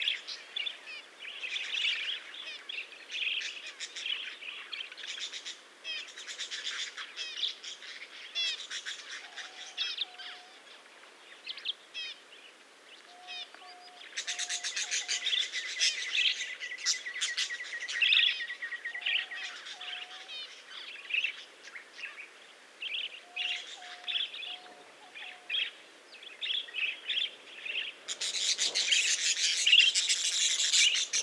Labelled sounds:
Budgerigar (Melopsittacus undulatus)
- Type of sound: call